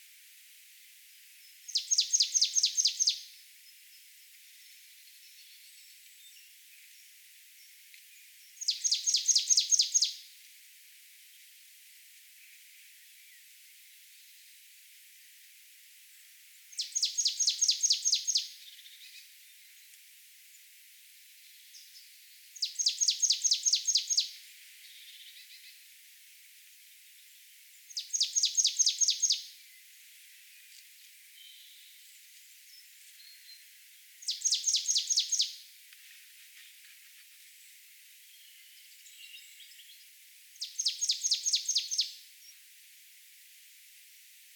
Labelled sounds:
Marsh Tit (Poecile palustris)
- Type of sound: song
- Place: Buros, Pyrénées-Atlantiques, Nouvelle-Aquitaine, France
- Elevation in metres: 200
- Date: 2016-03-13 16:30